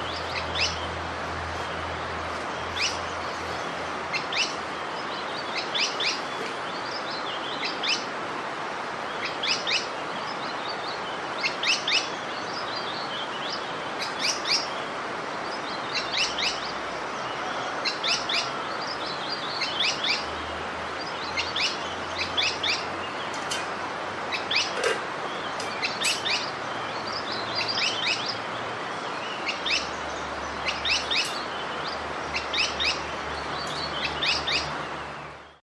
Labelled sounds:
Azara's Spinetail (Synallaxis azarae)
- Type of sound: song